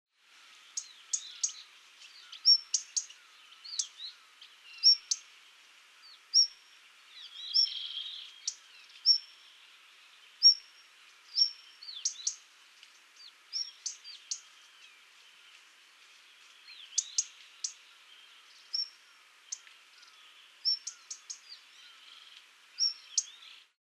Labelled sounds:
Blue-fronted Redstart (Phoenicurus frontalis)